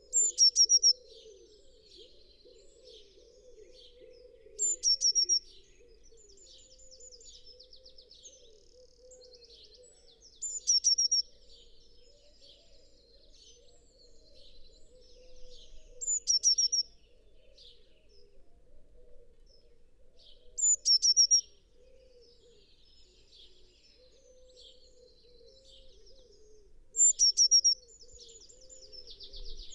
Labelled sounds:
Eurasian Blue Tit (Cyanistes caeruleus)
- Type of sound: song